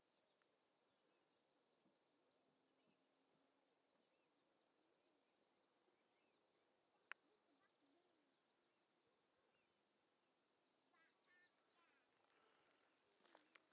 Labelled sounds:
Yellowhammer (Emberiza citrinella)
- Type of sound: song
- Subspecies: caliginosa
- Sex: male
- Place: Out Rawcliffe, Fylde, Lancashire, England, United Kingdom
- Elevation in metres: 10
- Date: 2015-07-02 07:00